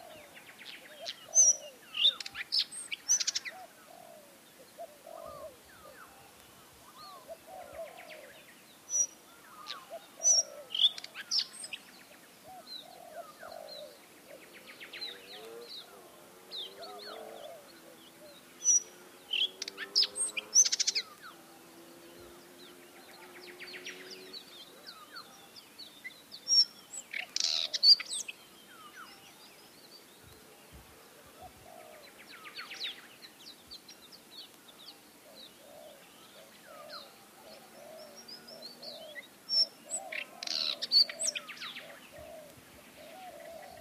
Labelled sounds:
White-bellied Bush Chat (Saxicola gutturalis)
- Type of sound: song
- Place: Daurendale, Roti island, Nusa Tenggara, Indonesia
- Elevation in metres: 50
- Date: 2004-12-19 09:00
- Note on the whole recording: ?race; presumably an endemic race